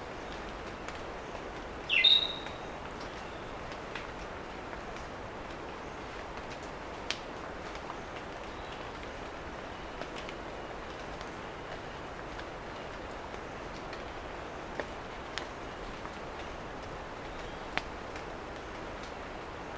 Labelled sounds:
Andean Solitaire (Myadestes ralloides)